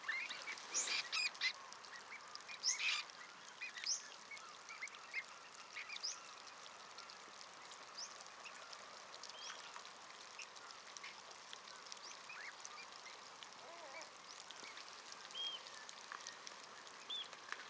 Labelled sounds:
Dunlin (Calidris alpina)
- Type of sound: call
- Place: Île-de-Sein, Finistère, Bretagne, France
- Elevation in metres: 0
- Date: 2020-08-31 07:00